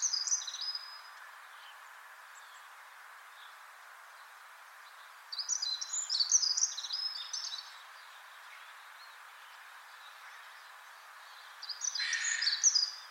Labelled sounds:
Dunnock (Prunella modularis)
- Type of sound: song